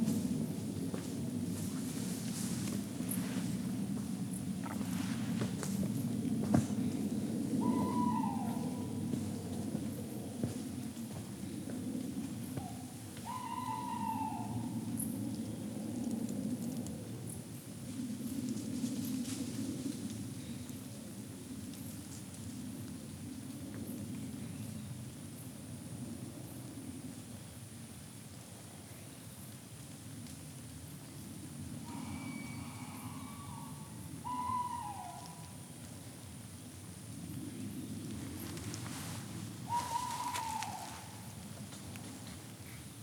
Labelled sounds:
Tawny Owl (Strix aluco)
- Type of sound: song